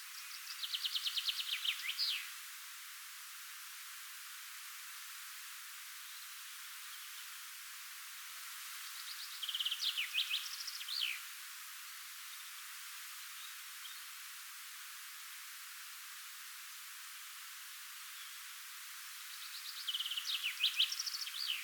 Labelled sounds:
Common Chaffinch (Fringilla coelebs)
- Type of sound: song